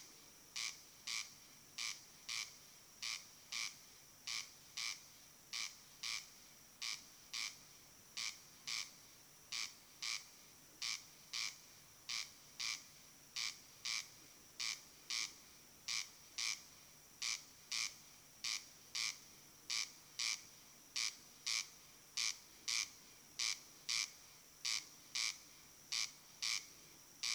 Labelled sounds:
Corn Crake (Crex crex)
- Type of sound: call